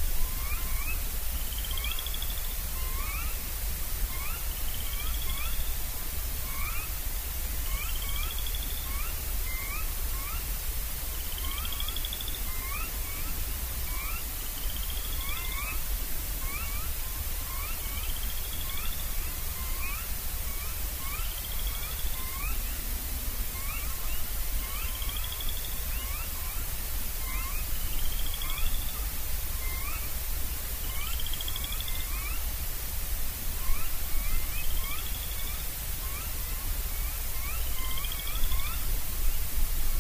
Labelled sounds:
Sora (Porzana carolina)